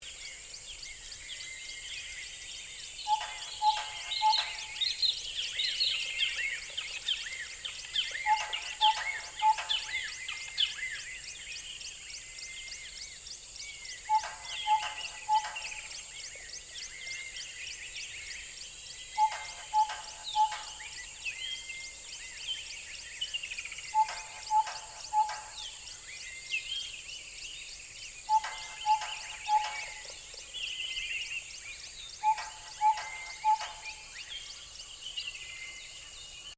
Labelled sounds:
Southern Boubou (Laniarius ferrugineus)
- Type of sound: call, song
- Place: Bochum, Central, Limpopo, South Africa
- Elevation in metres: 750
- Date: 2016-11-20 06:00
- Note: ID 90% certain --- original message on Mystery forum: This call was extracted from a surround recording I made. I'm really curious what the bird is that does the low-whistle - electronic-noise call combo. Also, is it a duet or a single individual? It was recorded at dawn in a dry riverbed on the border of South Africa and Botswana. I wasn't present to visually ID the bird, and it's not a call I have heard before (but I have very limited knowledge anyway). Thank you!